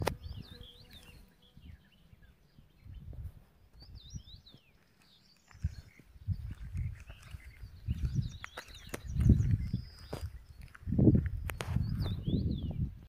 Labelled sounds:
Common Rosefinch (Carpodacus erythrinus)
- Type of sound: song
- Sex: male
- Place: Uckermark (near Schwedt/Oder), gryfiński, Brandenburg, Germany
- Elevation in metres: 0
- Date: 2019-05-31 12:00